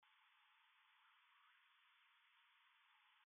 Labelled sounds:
Mexican Whip-poor-will (Antrostomus arizonae)
- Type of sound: song
- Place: Arteaga, Coahuila de Zaragoza, Mexico
- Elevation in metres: 2100
- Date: 2018-03-31 20:30